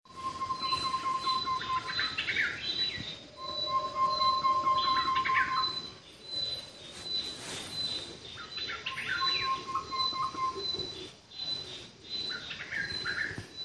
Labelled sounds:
White-spotted Flufftail (Sarothrura pulchra)
- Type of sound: song
- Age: adult
- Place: Forest Robin Bridge, Minziro Forest Reserve, Tanzania
- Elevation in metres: 1200
- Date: 2023-05-25 9:26